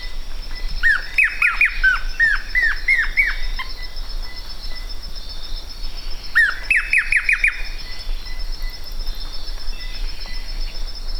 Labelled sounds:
Blackish Antbird (Cercomacroides nigrescens)